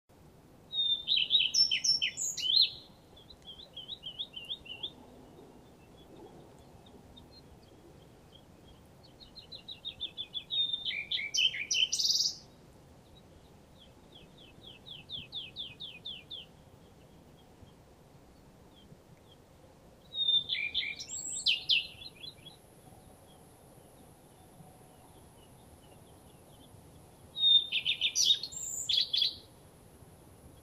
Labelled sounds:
Common Redstart (Phoenicurus phoenicurus)
- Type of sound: song
- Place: Oder-Spree (near Spreenhagen), Brandenburg, Germany
- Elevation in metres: 40
- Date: 2018-05-01 04:35